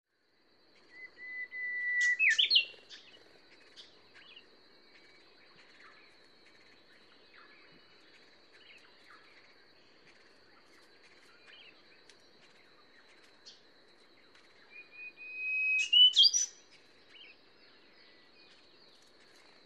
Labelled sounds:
Fiji Bush Warbler (Horornis ruficapilla)
- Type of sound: song
- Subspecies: badiceps
- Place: Abaca, Koroyanitu Heritage Park, Viti Levu, Fiji
- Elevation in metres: 600
- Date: 2012-06-05 07:10